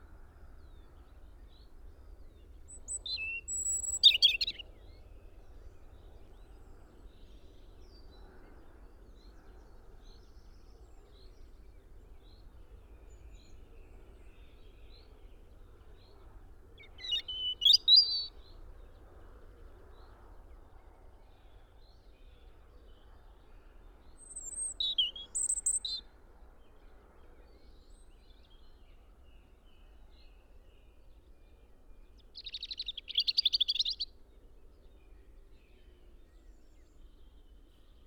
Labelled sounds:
European Robin (Erithacus rubecula)
- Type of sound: song
- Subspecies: melophilus
- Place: Ryedale District, (near West Lutton), North Yorkshire, England, United Kingdom
- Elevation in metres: 100
- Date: 2019-03-18 06:17